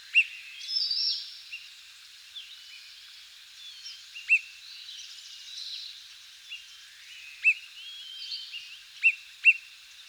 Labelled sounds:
Greater Pewee (Contopus pertinax)
- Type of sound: song